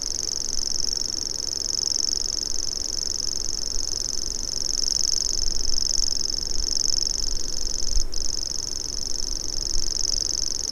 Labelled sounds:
Common Grasshopper Warbler (Locustella naevia)
- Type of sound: song